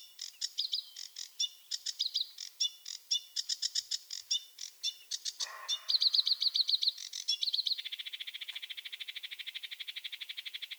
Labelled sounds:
Sedge Warbler (Acrocephalus schoenobaenus)
- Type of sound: song